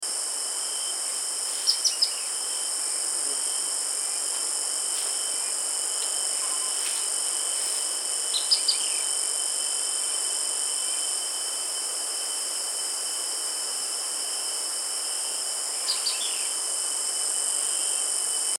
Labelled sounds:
Round-tailed Manakin (Ceratopipra chloromeros)
- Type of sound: duet, song
- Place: Atalaya hydroelectric plant, Junín, Peru
- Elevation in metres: 280
- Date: 2013-09-27 09:12